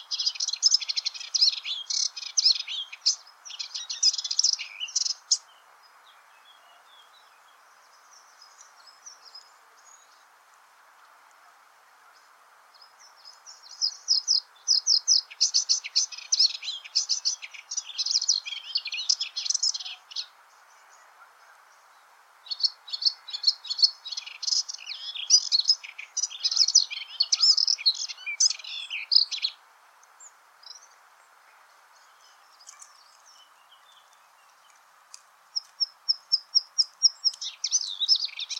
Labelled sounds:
Melodious Warbler (Hippolais polyglotta)
- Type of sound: song